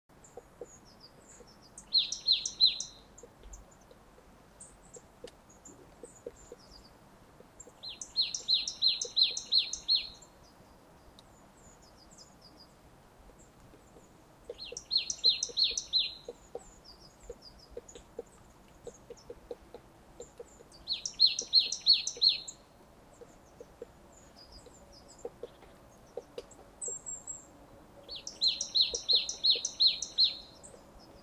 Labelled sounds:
Marsh Tit (Poecile palustris)
- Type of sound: song
- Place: Dahme-Spreewald (near Heidesee), Brandenburg, Germany
- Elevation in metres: 50
- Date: 2019-01-28 09:28